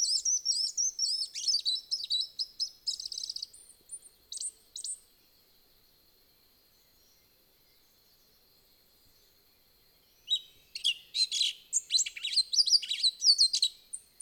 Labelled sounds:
Yellow-legged Thrush (Turdus flavipes)
- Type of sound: song